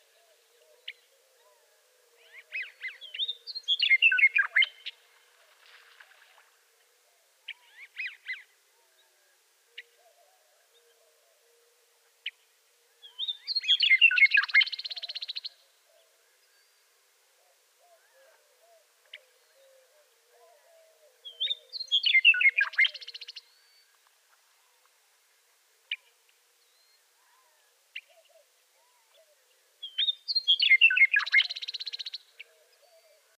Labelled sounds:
Western Meadowlark (Sturnella neglecta)